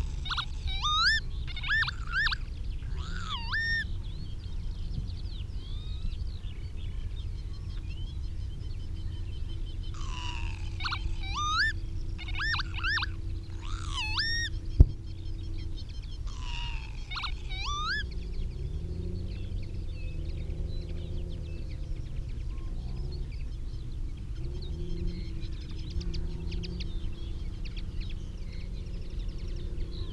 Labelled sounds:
Northern Lapwing (Vanellus vanellus)
- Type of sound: song